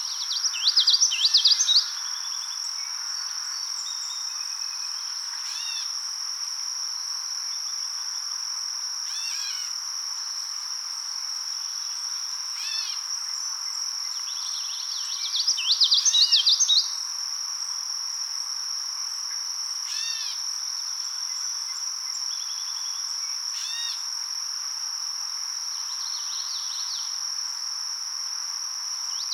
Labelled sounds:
Common Yellowthroat (Geothlypis trichas)
- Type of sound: song